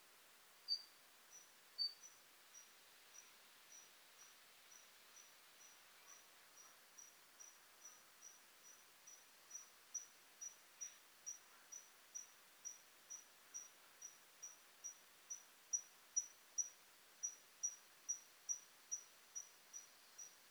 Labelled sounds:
Pale-legged Leaf Warbler (Phylloscopus tenellipes)
- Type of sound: call